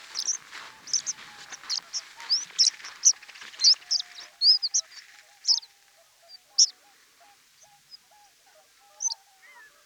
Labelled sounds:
Horned Lark (Eremophila alpestris)
- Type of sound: call, song
- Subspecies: brandti
- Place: Tudevtei, Zavkhan, Mongolia
- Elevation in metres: 1700
- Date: 2022-09-07 08:00